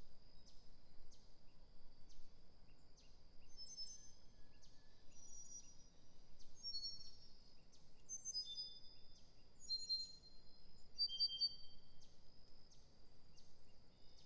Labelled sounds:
Andean Solitaire (Myadestes ralloides)
- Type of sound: song